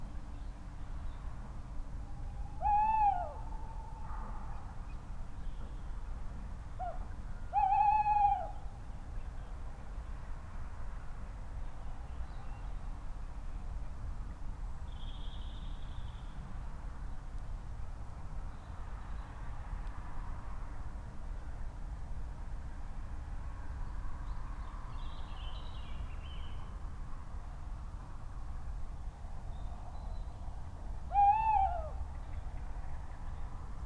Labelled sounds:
Tawny Owl (Strix aluco)
- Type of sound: call, song
- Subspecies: sylvatica
- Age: adult
- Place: Ryedale District, (near Helperthorpe), North Yorkshire, England, United Kingdom
- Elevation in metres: 80
- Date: 2020-02-14 06:36
- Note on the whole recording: Tawny owl call ... song ... SASS to Zoom H5 ... not filtered ... background noise ... taken from extended recording